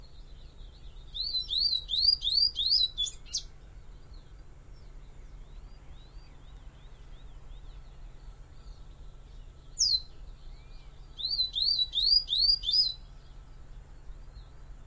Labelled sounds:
Morelet's Seedeater (Sporophila morelleti)
- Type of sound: song
- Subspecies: morelleti
- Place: Minatitlan, refineria de SAnta Alejandrina, Veracruz, Mexico
- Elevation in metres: 10
- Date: 2009-06-19